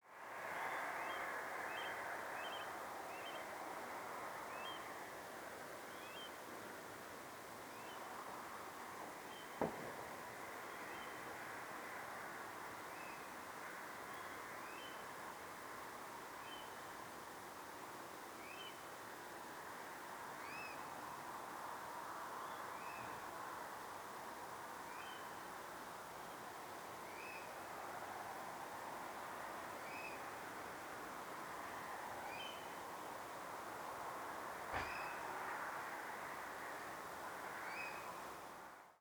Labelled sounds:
Eurasian Stone-curlew (Burhinus oedicnemus)
- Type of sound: nocturnal flight call
- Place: Ballan-Miré, Indre-et-Loire, Centre, France
- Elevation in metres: 90
- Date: 2021-08-21 06:10
- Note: High-pass filtered (1000Hz, 6dB). fr-2le + em172